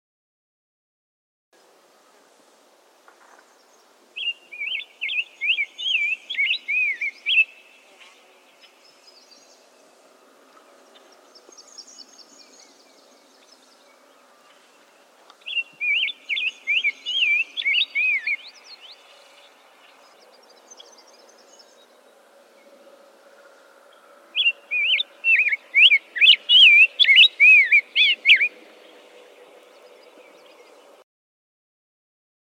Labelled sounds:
Rose-breasted Grosbeak (Pheucticus ludovicianus)
- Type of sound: song
- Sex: male
- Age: adult
- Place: Harmony (near Panama), Chautauqua County, New York, United States
- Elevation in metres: 440
- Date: 2001-05-06 07:00